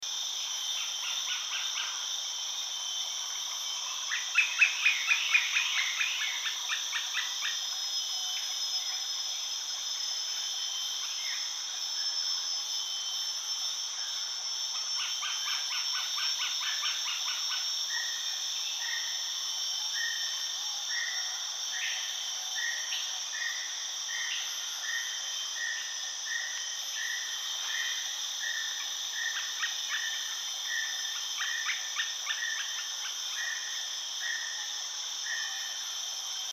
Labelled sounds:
Buff-necked Woodpecker (Meiglyptes tukki)
- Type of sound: call, song
- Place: Taman Negara: Merapoh entrance road, Pahang, Malaysia
- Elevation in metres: 180
- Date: 2016-08-25 10:36
- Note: Three birds present